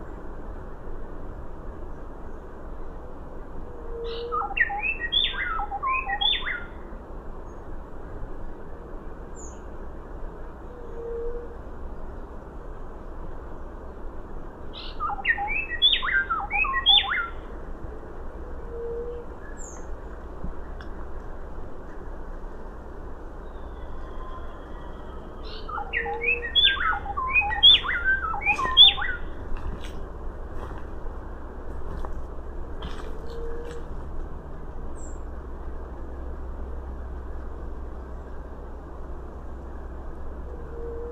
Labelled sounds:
Black-bellied Wren (Pheugopedius fasciatoventris)
- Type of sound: song